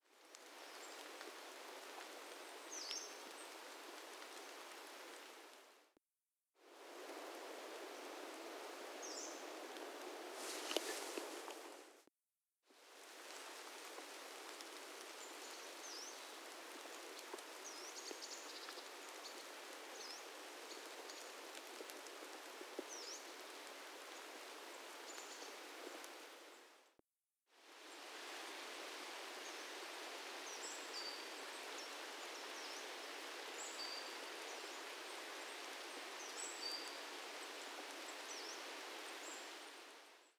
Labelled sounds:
Yellow-browed Warbler (Phylloscopus inornatus)
- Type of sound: call
- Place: Gmina Wyry (near Tychy), Powiat mikołowski, Śląskie, Poland
- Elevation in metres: 280
- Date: 2020-10-01 09:00
- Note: Pine forest with some spruces and deciduous trees. Light rain. High pass filter 300 Hz 48 dB, ZOOM H1n. Intervals shortened, bird called rarely